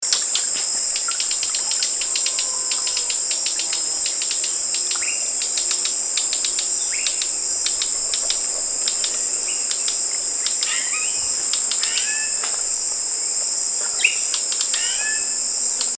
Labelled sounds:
Green Kingfisher (Chloroceryle americana)
- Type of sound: call
- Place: Rio La Tovara, Matanchén, San Blas, Nayarit, Mexico
- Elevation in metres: 10
- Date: 2015-04-08 17:41